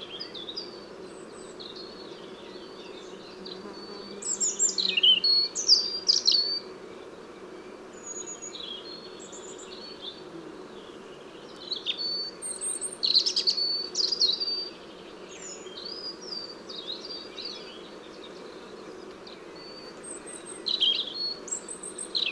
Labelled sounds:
European Robin (Erithacus rubecula)
- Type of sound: song